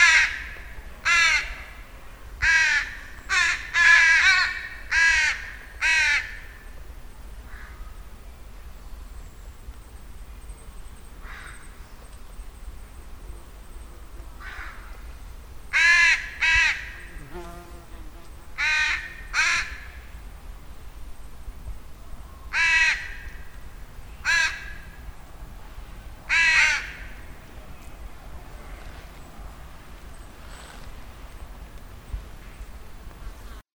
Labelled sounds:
American Crow (Corvus brachyrhynchos)
- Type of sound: call